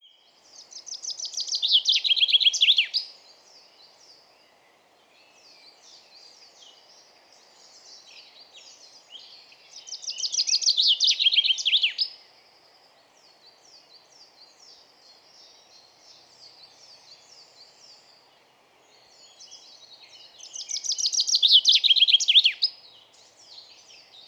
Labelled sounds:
Common Chaffinch (Fringilla coelebs)
- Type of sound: song
- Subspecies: coelebs
- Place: Montfort-sur-Boulzane, Aude, Occitanie, France
- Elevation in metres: 1100
- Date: 2021-05-09 11:40